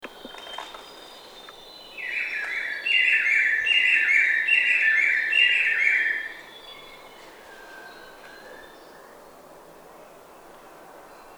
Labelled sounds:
Singing Quail (Dactylortyx thoracicus)
- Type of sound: song
- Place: Huitepec Ecological Reserve, Chiapas, Mexico
- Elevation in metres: 2200
- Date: 2015-03-19 18:07